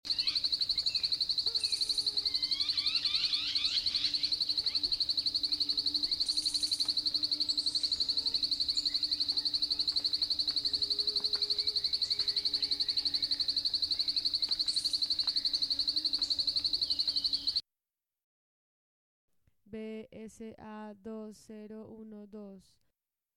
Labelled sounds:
Rufous-backed Stipplethroat (Epinecrophylla haematonota)
- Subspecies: haematonota